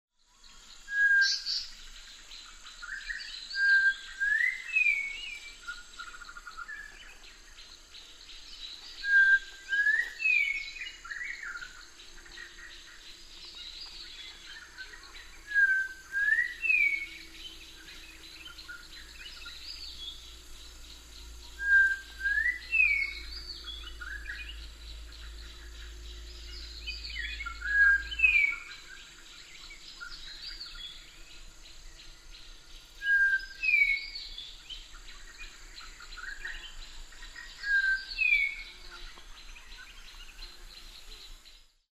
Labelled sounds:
Fire-crested Alethe (Alethe castanea)
- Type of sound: song
- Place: Budongo Eco lodge, Uganda
- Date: 2022-06-18 07:00
- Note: Short song